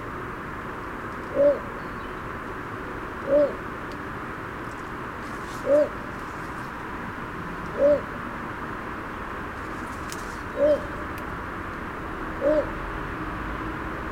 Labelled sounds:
Little Bittern (Ixobrychus minutus)
- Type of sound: song evening